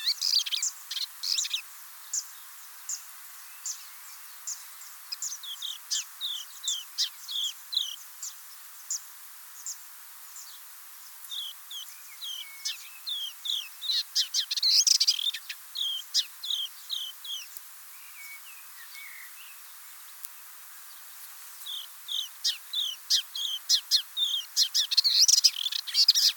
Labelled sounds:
Melodious Warbler (Hippolais polyglotta)